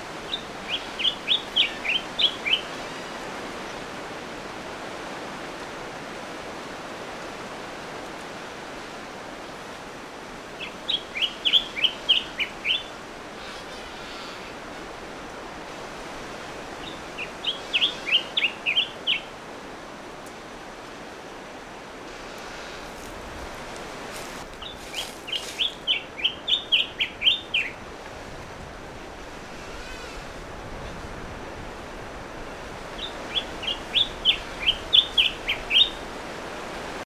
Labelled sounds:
Tooth-billed Tanager (Piranga lutea)
- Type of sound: song